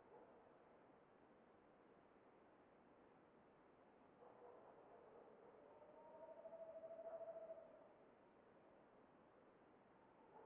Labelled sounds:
Tawny Owl (Strix aluco)